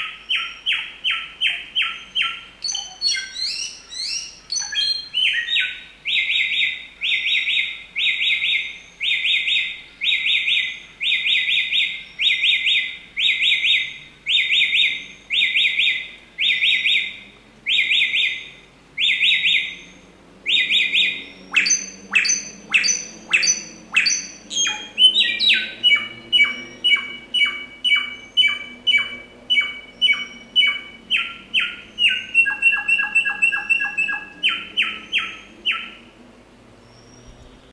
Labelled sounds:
Bare-throated Whistler (Pachycephala nudigula)
- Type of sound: song